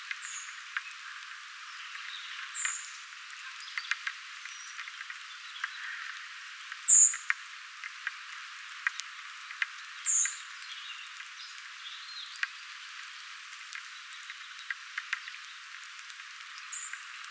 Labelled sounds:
Eyebrowed Thrush (Turdus obscurus)
- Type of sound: call
- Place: Baikal Ringing Station, Tankhoy, Irkutsk, Russian Federation
- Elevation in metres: 440
- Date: 2018-05-24 05:49